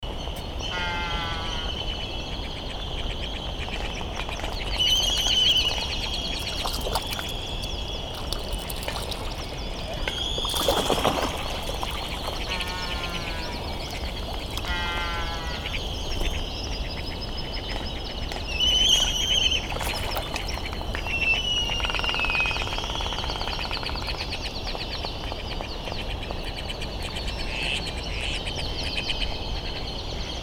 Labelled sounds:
Laysan Duck (Anas laysanensis)
- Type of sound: call
- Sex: female, male
- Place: Sand Island Midway Atoll, United States
- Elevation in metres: 10
- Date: 2012-03-18 7:30
- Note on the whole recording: Laysan duck soundscape ... five birds on a seep ... open mics ... very windy